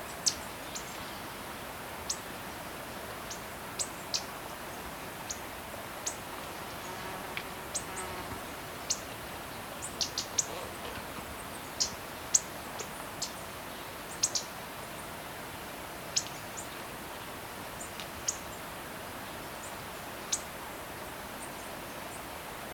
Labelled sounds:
Grey-hooded Bush Tanager (Cnemoscopus rubrirostris)
- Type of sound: call